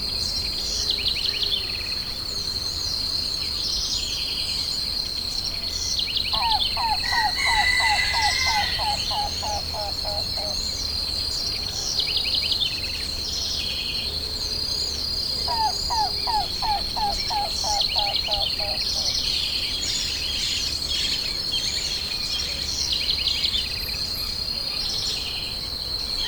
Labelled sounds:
Dark-billed Cuckoo (Coccyzus melacoryphus)
- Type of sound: call